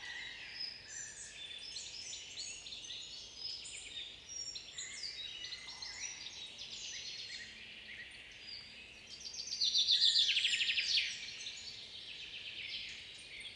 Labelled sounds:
Common Chaffinch (Fringilla coelebs)
- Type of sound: song